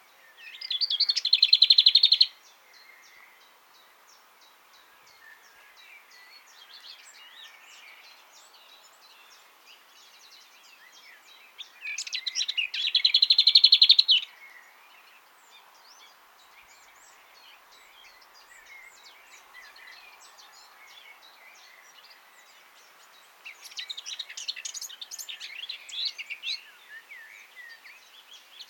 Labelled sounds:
Lesser Whitethroat (Curruca curruca)
- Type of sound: song
- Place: Kreisfreie Stadt Frankfurt am Main (near Frankfurt), Darmstadt, Hessen, Germany
- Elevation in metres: 180
- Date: 2021-06-05 13:30